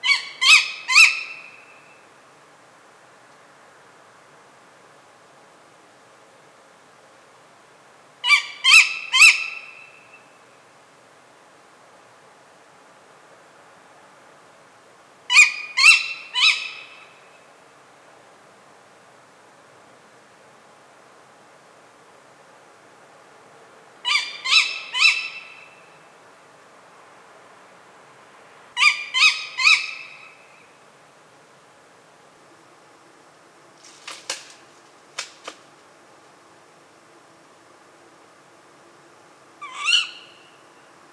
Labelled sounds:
Tawny Owl (Strix aluco)